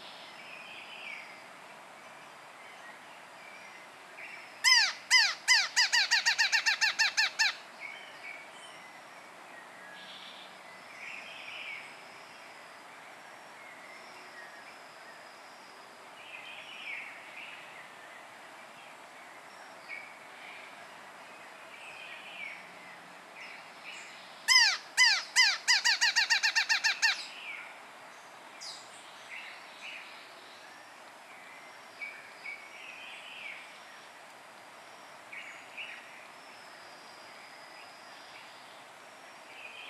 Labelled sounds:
Grey-hooded Flycatcher (Mionectes rufiventris)
- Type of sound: song